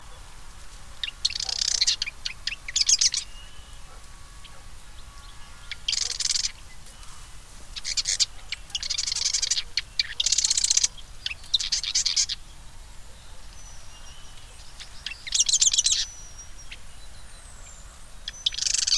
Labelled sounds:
Grass Wren (Cistothorus platensis)
- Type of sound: song
- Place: Almoloya marshes, México, Mexico
- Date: 2003-04-18 13:00
- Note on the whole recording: ID certainty 100%. (Archiv. tape 169 side B track 2 seq. B)